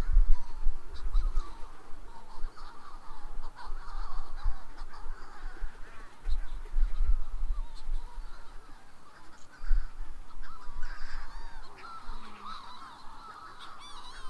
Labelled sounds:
Manx Shearwater (Puffinus puffinus)